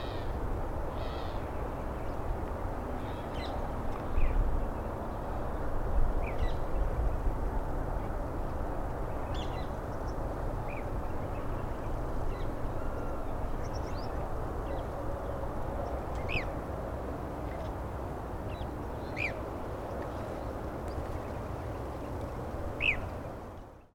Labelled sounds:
Blue-cheeked Bee-eater (Merops persicus)